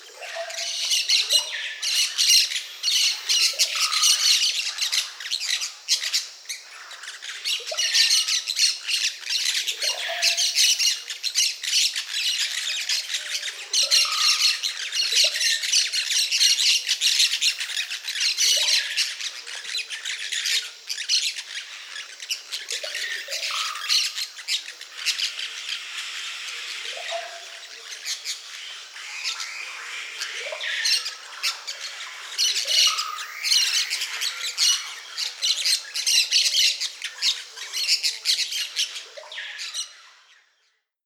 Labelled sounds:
Cobalt-winged Parakeet (Brotogeris cyanoptera)
- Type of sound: call
- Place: Reserva Natural Palmarí, Rio Javarí, AM, Brazil
- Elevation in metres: 80
- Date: 2018-09-23 07:30